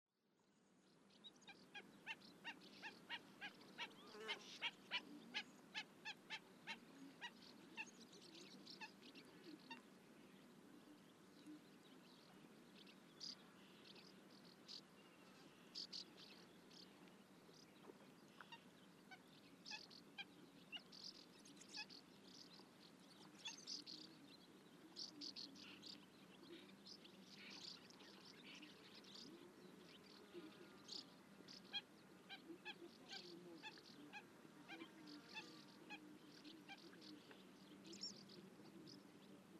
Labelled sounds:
Black-winged Stilt (Himantopus himantopus)
- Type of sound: call
- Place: Brzostowo, Podlaskie Voivodeship, Poland
- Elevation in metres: 110
- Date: 2017-07-07 16:30
- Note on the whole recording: habitat: wetland, river valley Breeding of 3 pairs in 2017 confirmed by Dubelt Natural Society